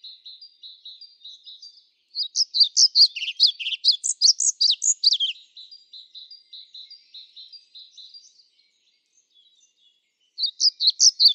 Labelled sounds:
European Pied Flycatcher (Ficedula hypoleuca)
- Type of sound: song